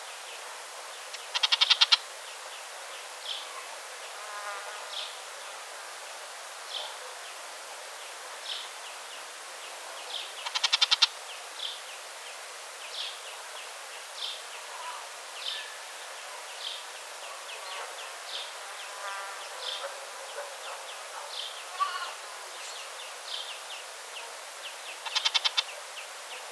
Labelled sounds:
Woodchat Shrike (Lanius senator)
- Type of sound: call
- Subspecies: badius
- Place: Serra de Tramuntana (near Puigpunyent), Illes Balears, Illes Balears, Spain
- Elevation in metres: 380
- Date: 2018-08-08 20:00
- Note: 3 calls (magpie-like) of an adult bird